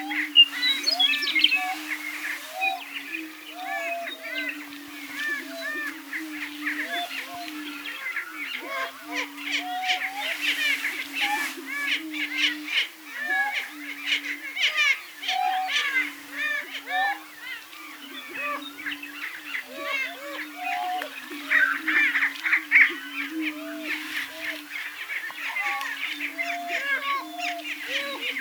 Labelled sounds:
Greater Prairie Chicken (Tympanuchus cupido)